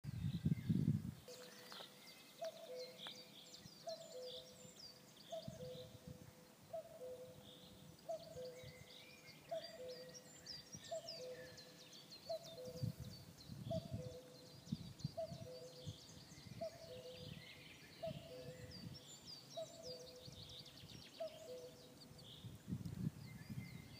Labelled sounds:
Common Cuckoo (Cuculus canorus)
- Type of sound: song
- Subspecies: canorus
- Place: Fie' allo Sciliar, Provincia di Bolzano - Alto Adige, Trentino-Alto Adige, Italy
- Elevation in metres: 1100
- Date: 2016-04-21 16:30
- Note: Bird singing from a tree